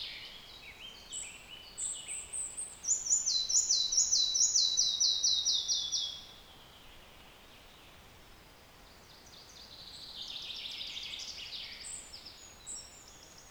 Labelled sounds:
Red-breasted Flycatcher (Ficedula parva)
- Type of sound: song